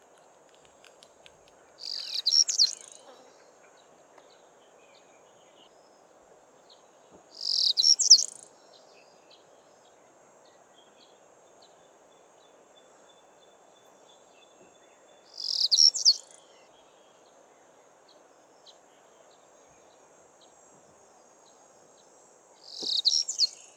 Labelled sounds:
Cinnamon-breasted Bunting (Emberiza tahapisi)
- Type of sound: song
- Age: adult
- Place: Makana Local Municipality (near KwaNdwanyana), Western District, Eastern Cape, South Africa
- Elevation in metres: 150
- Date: 2021-02-09 11:30
- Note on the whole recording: Bird seen singing from rocks on a bottom of a very tall cliff on a hot day in mid summer